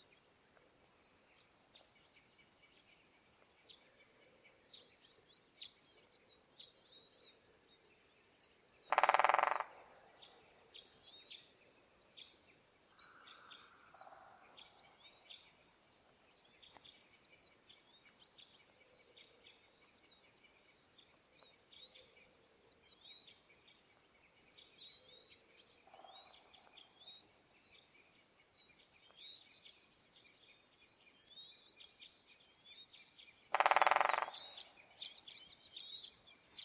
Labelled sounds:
Great Spotted Woodpecker (Dendrocopos major)
- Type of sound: drumming